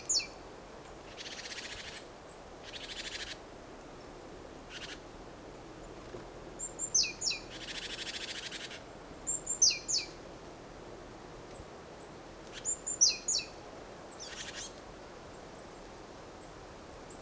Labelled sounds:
Great Tit (Parus major)
- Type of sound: alarm call